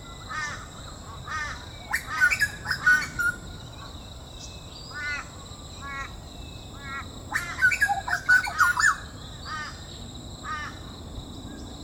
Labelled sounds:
Grey Butcherbird (Cracticus torquatus)
- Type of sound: song